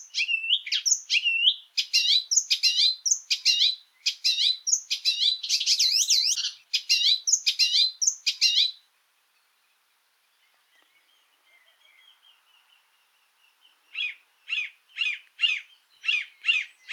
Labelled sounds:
Icterine Warbler (Hippolais icterina)
- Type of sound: song